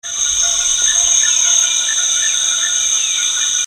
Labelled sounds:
Lyre-tailed Honeyguide (Melichneutes robustus)
- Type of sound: flight call, song
- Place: Korup National Park, Cameroon
- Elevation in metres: 100
- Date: 2012-03-30
- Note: Slightly distant bird doing song flight